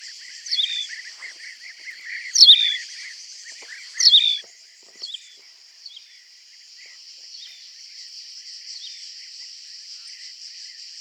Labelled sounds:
Tawny Pipit (Anthus campestris)
- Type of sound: song
- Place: Générac, Gard, Occitanie, France
- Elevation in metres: 90
- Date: 2017-07-22 20:30